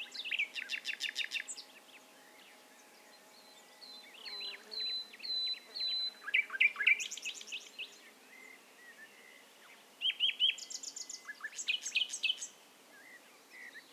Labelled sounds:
Common Nightingale (Luscinia megarhynchos)
- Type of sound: song